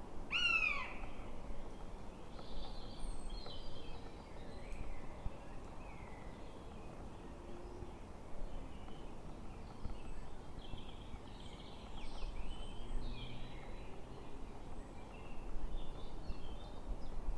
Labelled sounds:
Northern Goshawk (Accipiter gentilis)
- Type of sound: call